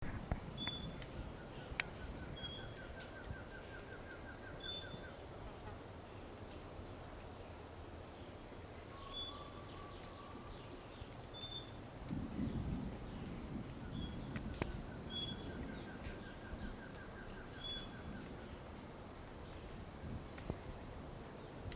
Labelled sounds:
Fiery-capped Manakin (Machaeropterus pyrocephalus)
- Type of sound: song
- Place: Rio Branco, Rio Branco, Acre, Brazil
- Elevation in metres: 160
- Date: 2014-08-13 16:40
- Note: Parque Zoobotânico da Universidade Federal do Acre